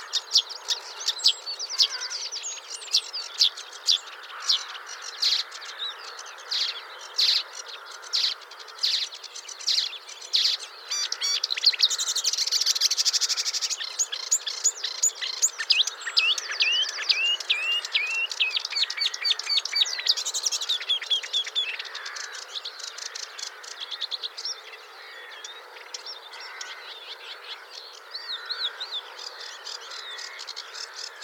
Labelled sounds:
Marsh Warbler (Acrocephalus palustris)
- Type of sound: song